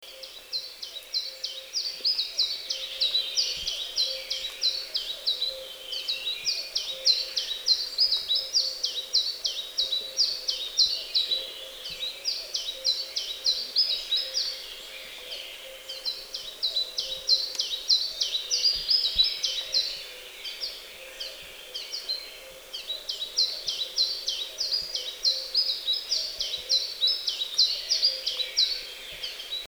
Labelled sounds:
Common Chiffchaff (Phylloscopus collybita)
- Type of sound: song
- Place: Syktyvdinsky District, Komi, Russian Federation
- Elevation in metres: 70
- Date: 2002-06-15 04:00